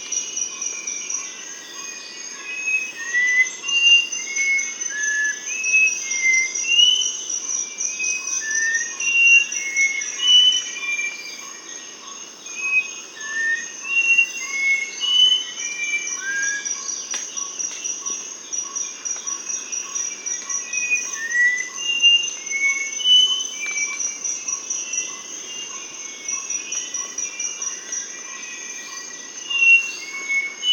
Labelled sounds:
Sooty-capped Babbler (Malacopteron affine)
- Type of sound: song